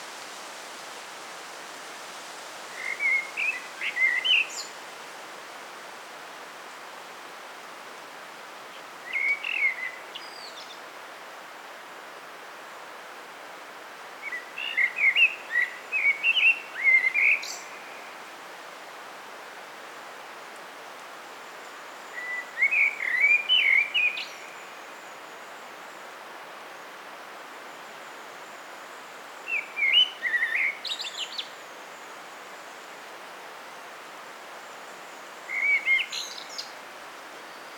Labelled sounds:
Common Blackbird (Turdus merula)
- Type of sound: song